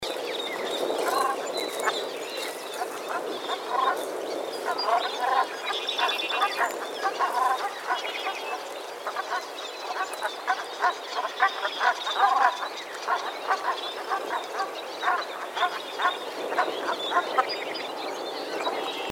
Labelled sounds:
Brant Goose (Branta bernicla)
- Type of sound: call
- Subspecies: hrota
- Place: Highlands, Monmouth County, New Jersey, United States
- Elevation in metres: 0
- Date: 2015-05-12 09:30
- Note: Calls from a group of about 40 individuals (same as in XC241875) as they foraged in shallow salt pool on bay side of base of peninsula